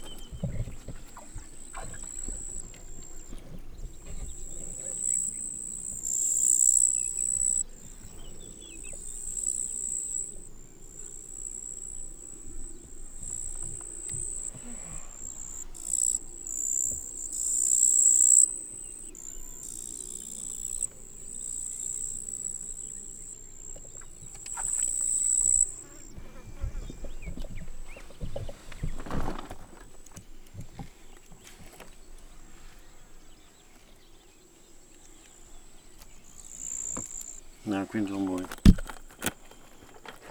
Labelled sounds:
Pteronemobius heydenii
- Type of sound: calling song